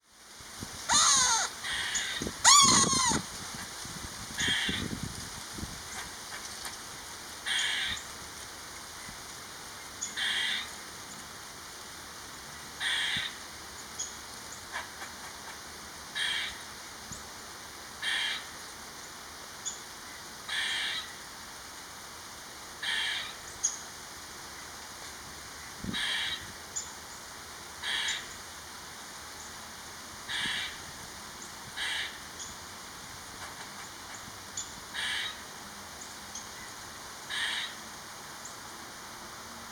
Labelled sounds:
Cooper's Hawk (Accipiter cooperii)
- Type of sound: call
- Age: adult
- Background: Eastern Gray Squirrel (Sciurus carolinensis)
- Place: Salford Township (near Telford), Montgomery County, Pennsylvania, United States
- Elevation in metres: 90
- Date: 2020-12-30 11:14
- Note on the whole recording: Calls from a perched adult